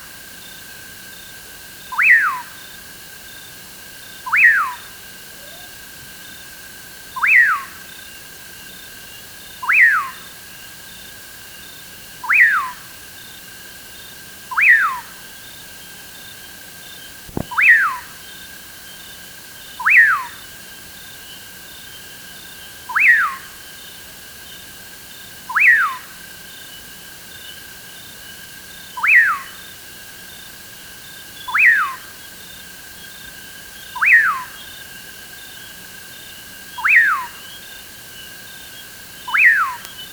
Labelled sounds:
Pauraque (Nyctidromus albicollis)
- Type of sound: song